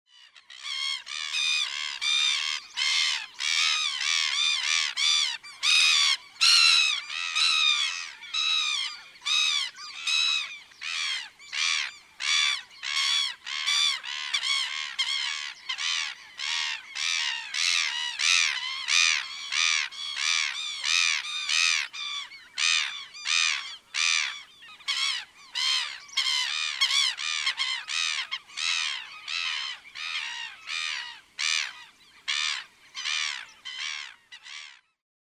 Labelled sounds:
Brown-hooded Gull (Chroicocephalus maculipennis)
- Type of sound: call
- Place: Estancia Las Vinchucas_Altona_Tapalque_Buenos Aires, Argentina
- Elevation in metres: 55
- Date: 2004-08-14